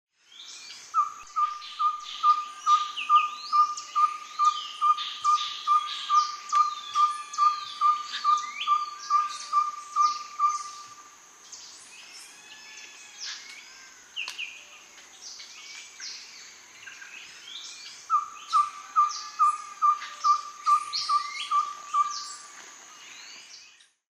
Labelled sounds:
Ferruginous Pygmy Owl (Glaucidium brasilianum)
- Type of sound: song
- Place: Matraca trail, Inirida, Guainia, Colombia
- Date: 2021-11-20 15:30